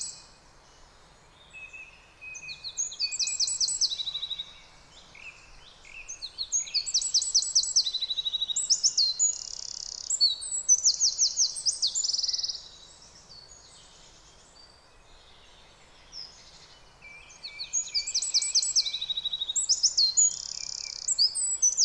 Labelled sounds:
Eurasian Wren (Troglodytes troglodytes)
- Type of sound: song